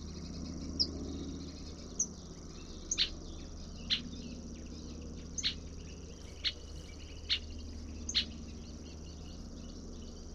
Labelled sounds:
Marsh Warbler (Acrocephalus palustris)